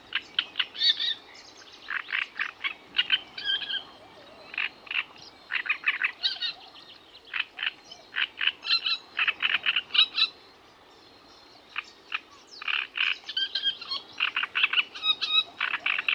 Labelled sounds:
Great Reed Warbler (Acrocephalus arundinaceus)
- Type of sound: song